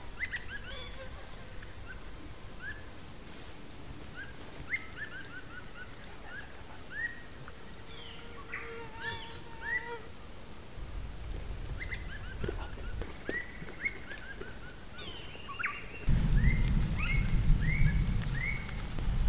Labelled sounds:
White-eyed Attila (Attila bolivianus)
- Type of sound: call, song
- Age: adult
- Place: Aruanã - GO (near Aruanã), Aruanã, Goiás, Brazil
- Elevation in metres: 260
- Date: 2024-03-23 7:53
- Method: in the hand